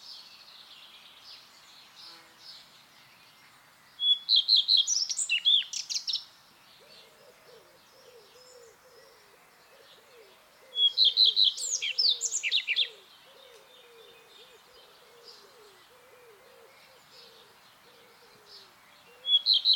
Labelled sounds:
Common Redstart (Phoenicurus phoenicurus)
- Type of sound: song